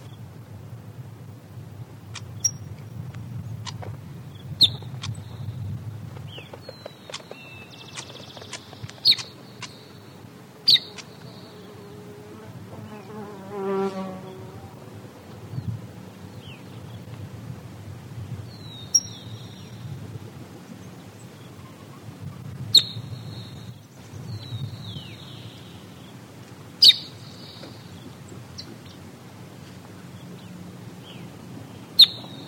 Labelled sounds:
Slender-billed Finch (Xenospingus concolor)